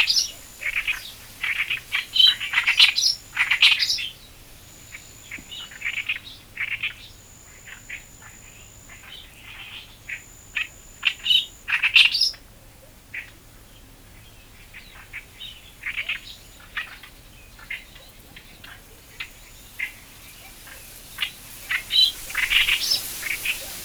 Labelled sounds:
Clamorous Reed Warbler (Acrocephalus stentoreus)
- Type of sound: song